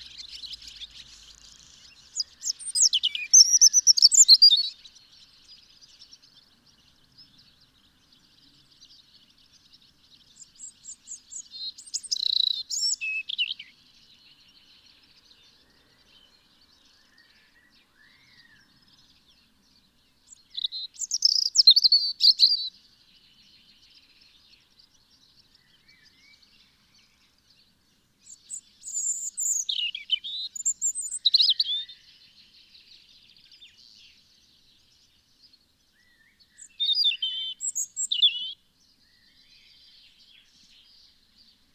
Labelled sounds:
European Robin (Erithacus rubecula)
- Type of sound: song